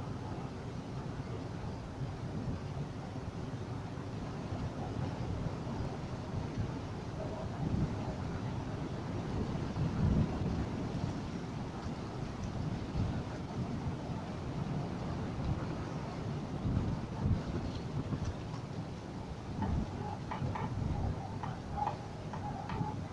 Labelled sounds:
Great Spotted Woodpecker (Dendrocopos major)
- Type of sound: drumming